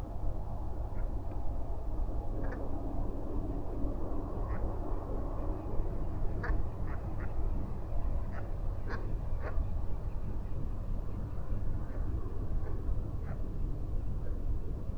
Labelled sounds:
Brant Goose (Branta bernicla)
- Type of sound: flight call, nocturnal flight call
- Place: Feuguerolles-Bully (Feuguerolles bourg), Calvados, Normandie, France
- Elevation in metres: 60
- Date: 2023-10-09 06:12